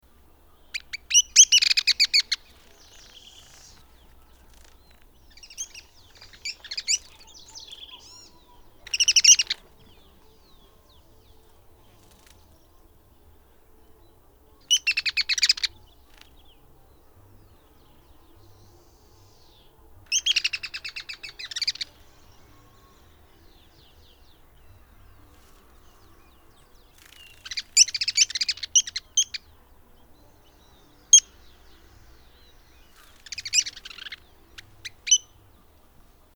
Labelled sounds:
Pied-crested Tit-Tyrant (Anairetes reguloides)
- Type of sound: call
- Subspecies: reguloides
- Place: Nazca-Cuzco Highway, 16km west of Lucanas, Ayacucho, Peru
- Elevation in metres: 3670
- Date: 2011-03-30 06:40
- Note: in response to playback; calls from a pair of birds